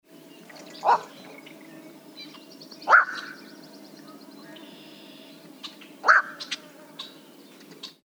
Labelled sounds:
Black-crowned Night Heron (Nycticorax nycticorax)
- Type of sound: flight call
- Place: Baie-du-Febvre, Nicolet-Yamaska, Québec, Canada
- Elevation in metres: 10
- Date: 2015-07-04 07:55
- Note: Calling while flying over the marsh with two other individuals perched nearby. Habitat: marsh, shrubland, field